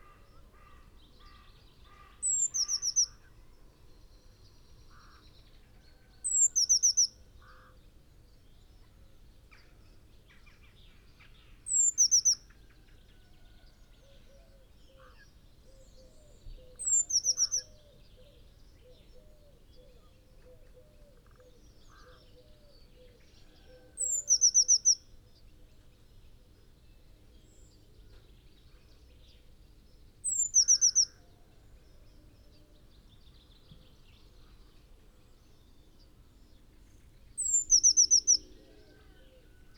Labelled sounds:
Eurasian Blue Tit (Cyanistes caeruleus)
- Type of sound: song